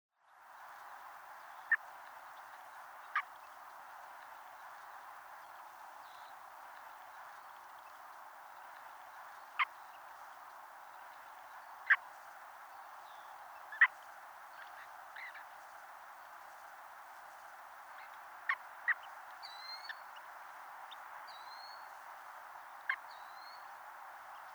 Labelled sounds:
Red Knot (Calidris canutus)
- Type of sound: call
- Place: Biolab Road, Canaveral National Seashore, Brevard County, Florida, United States
- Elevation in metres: 0
- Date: 2013-11-07 09:28
- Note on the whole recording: This call stood out from the mixed species flock. These calls came from four Red Knots feeding at close range on the shore